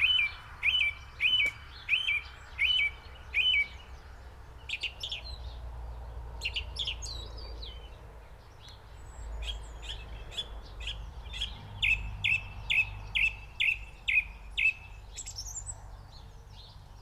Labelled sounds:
Song Thrush (Turdus philomelos)
- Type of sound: song